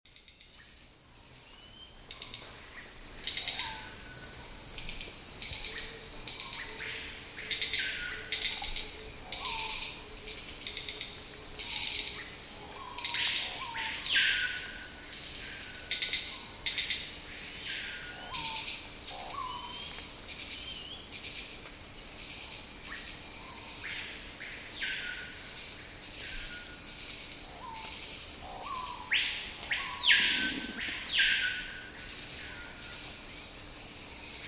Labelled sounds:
Screaming Piha (Lipaugus vociferans)
- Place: PNN Chiribiquete, cunaré- Amú, Colombia
- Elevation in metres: 350
- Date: 2001-01-02